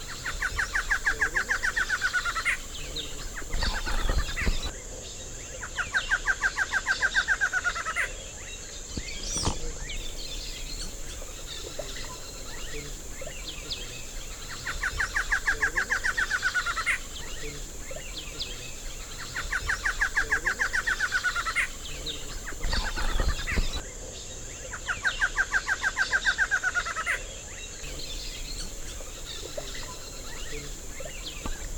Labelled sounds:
Barred Antshrike (Thamnophilus doliatus)
- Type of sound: song